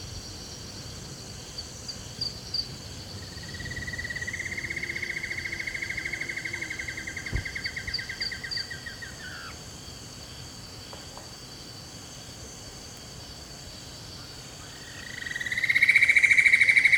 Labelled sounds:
Cinnamon-throated Woodcreeper (Dendrexetastes rufigula)
- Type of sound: song